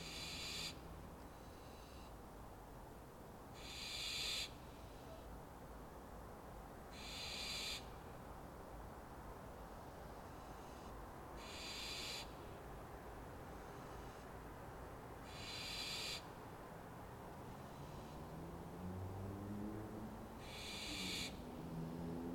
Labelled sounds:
Western Barn Owl (Tyto alba)